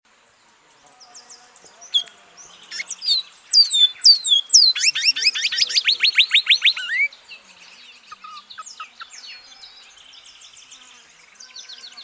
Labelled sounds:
Large-billed Seed Finch (Sporophila crassirostris)
- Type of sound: song
- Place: Caño Colorado, Monagas, Venezuela
- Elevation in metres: 20
- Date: 2009-03-17